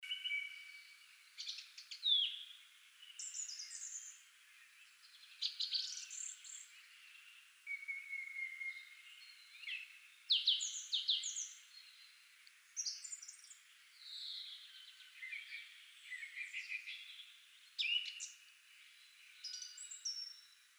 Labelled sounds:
Song Thrush (Turdus philomelos)
- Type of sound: song
- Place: Augsburg, Siebentischwald, (ObgaWe), Germany
- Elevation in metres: 500
- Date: 2012-03-20
- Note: • in mixed forest